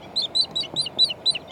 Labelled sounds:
Wood Sandpiper (Tringa glareola)
- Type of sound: call
- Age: adult
- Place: Hanchinal, Bijapur, Karnataka, India
- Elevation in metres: 550
- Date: 2019-12-31 08:30